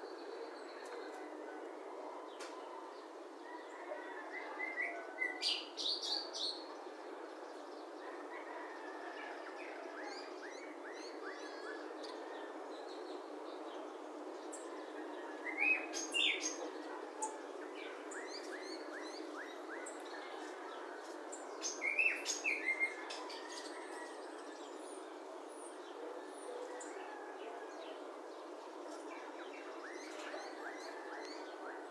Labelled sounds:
Blue Mockingbird (Melanotis caerulescens)
- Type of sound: song